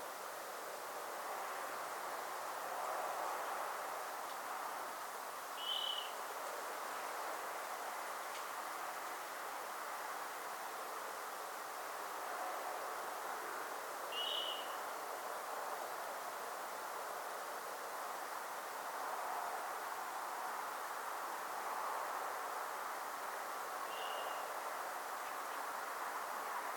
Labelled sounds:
Water Rail (Rallus aquaticus)
- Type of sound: nocturnal flight call